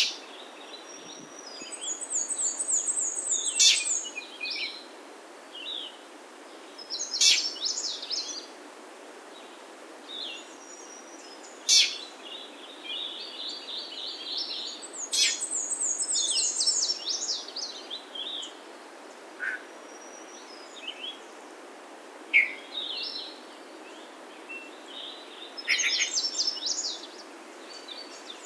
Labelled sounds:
Black-and-white Warbler (Mniotilta varia)